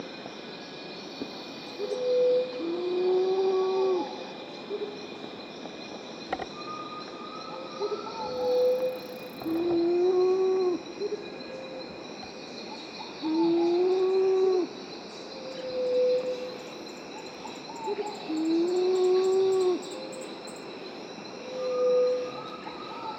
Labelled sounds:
Rufous-vented Ground Cuckoo (Neomorphus geoffroyi)
- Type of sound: call, song
- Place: Ixiamas (near Alto Madidi), Iturralde, Departamento de La Paz, Bolivia
- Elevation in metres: 280
- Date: 2021-10-28 07:49
- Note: in tall terra firme forest near a small stream with some bamboo undergrowth